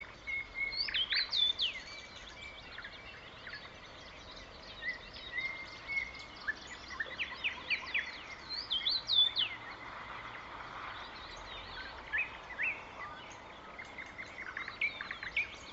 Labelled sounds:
Common Rosefinch (Carpodacus erythrinus)
- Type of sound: song
- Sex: male
- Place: Novocheboksarsk, gorod Novocheboksarsk, Chuvashia, Russian Federation
- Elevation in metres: 80
- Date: 2013-05-17 05:30